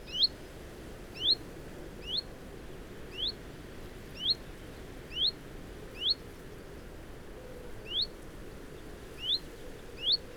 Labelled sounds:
Willow Warbler (Phylloscopus trochilus)